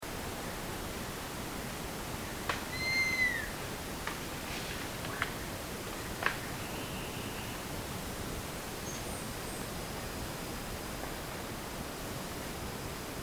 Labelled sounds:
Scaled Fruiteater (Ampelioides tschudii)
- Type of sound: song
- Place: Reserva Natural río Ñambí, Vereda el Barro, Altaquer, Barbacoas, Nariño., Colombia
- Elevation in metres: 1400
- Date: 2017-08-01 09:30